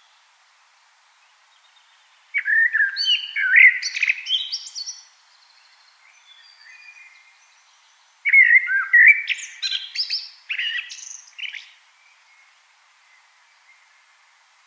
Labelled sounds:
Common Blackbird (Turdus merula)
- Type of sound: song